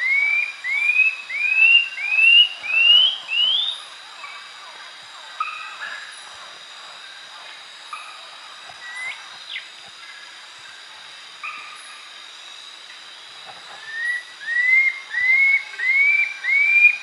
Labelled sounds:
Common Scale-backed Antbird (Willisornis poecilinotus)